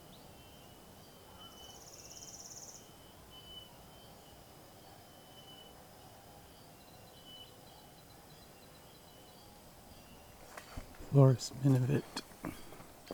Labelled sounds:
Little Minivet (Pericrocotus lansbergei)
- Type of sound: call